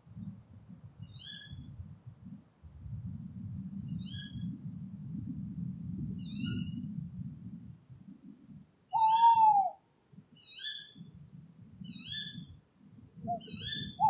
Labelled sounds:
Tawny Owl (Strix aluco)